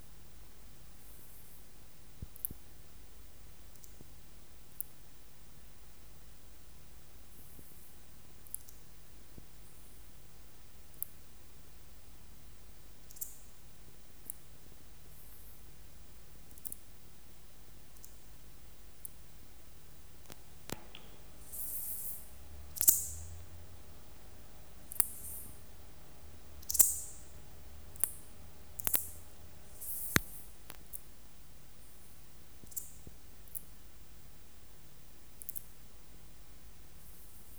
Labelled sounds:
Perez's Saddle Bush-cricke (Parasteropleurus perezii)
- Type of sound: calling song
- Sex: male
- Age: adult
- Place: Valencia, Playa de la Dehesas s.Valencia, Spain
- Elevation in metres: 10
- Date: 1980-09-27
- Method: studio recording
- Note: Filename: urpe8006_125.wav; light: position-detection lamp; tape no.: R80-6; lauter und leiser Gesang